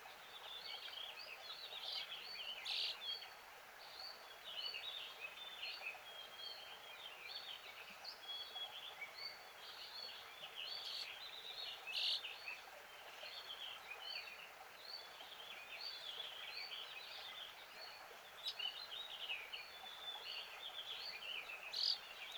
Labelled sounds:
Blue Rock Thrush (Monticola solitarius)